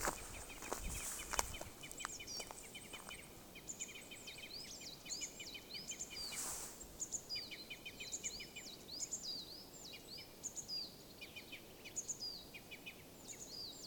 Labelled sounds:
Red Crossbill (Loxia curvirostra)
- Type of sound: call